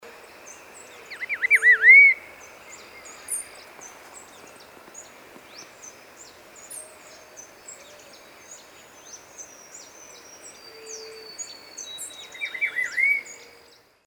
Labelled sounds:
Rufous-browed Peppershrike (Cyclarhis gujanensis)
- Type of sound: call
- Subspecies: ochrocephala
- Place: Santa Catarina; near Urubici, Brazil
- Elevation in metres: 915
- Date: 2002-11-28 17:31
- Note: Fazenda Serra do Panelo. Degraded submontane scrub. This is Call A in our DVD-ROM 'Birds of Brazil'